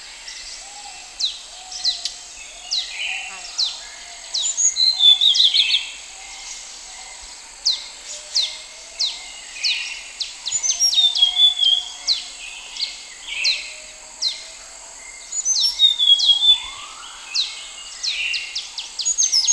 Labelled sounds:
Blue-throated Blue Flycatcher (Cyornis rubeculoides)